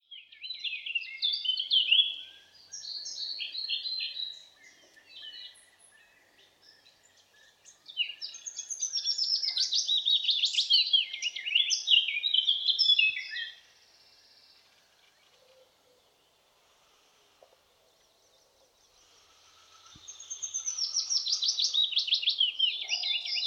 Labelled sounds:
Eurasian Blackcap (Sylvia atricapilla)
- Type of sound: song
- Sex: male
- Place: Överboda, Umeå Municipality, Västerbottens län, Sweden
- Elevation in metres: 110
- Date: 2021-06-06 09:00